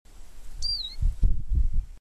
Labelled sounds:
Dark-throated Seedeater (Sporophila ruficollis)
- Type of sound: ? single note
- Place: Arroyos y Esteros km 100, Paraguay
- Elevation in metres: 100
- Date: 2008-10-18
- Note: Immature male alone, ie not in a flock